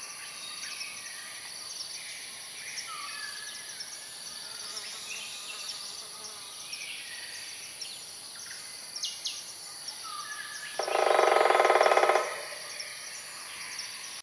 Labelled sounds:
Pale-headed Woodpecker (Gecinulus grantia)
- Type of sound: drumming